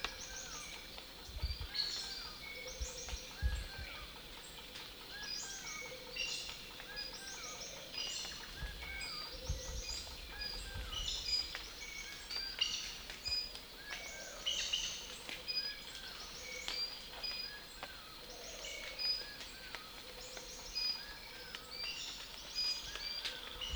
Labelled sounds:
Black-necked Aracari (Pteroglossus aracari)
- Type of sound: call